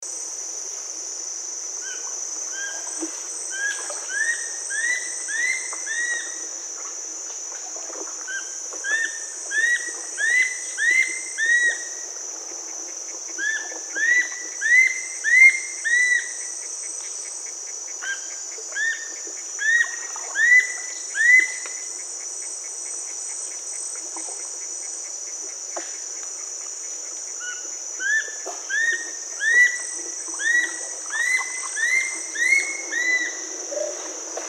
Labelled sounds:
White-eyed Attila (Attila bolivianus)
- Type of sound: song
- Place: Uarini, Amazonas, Brazil
- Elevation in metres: 30
- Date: 2014-05-23 16:30